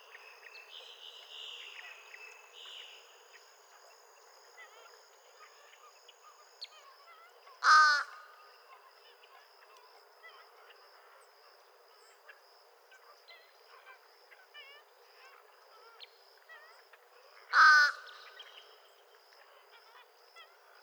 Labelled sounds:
Fish Crow (Corvus ossifragus)
- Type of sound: call